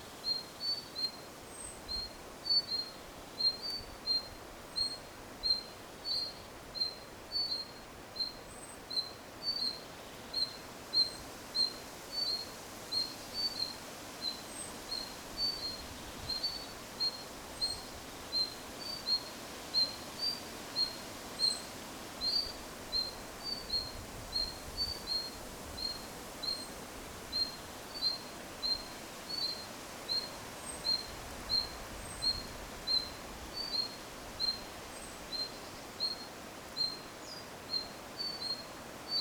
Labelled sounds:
Thrush Nightingale (Luscinia luscinia)
- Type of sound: call